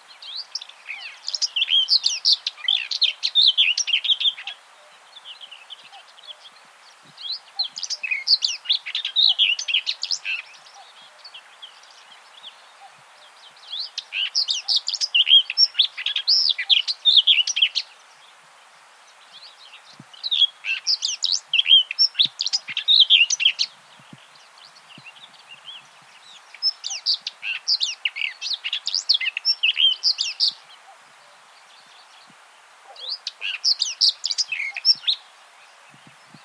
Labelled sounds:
Common Whitethroat (Curruca communis)
- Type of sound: song